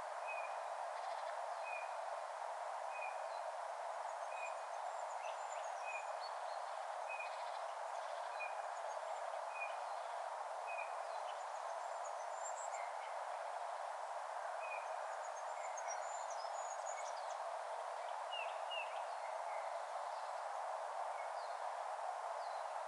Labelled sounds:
Eurasian Bullfinch (Pyrrhula pyrrhula)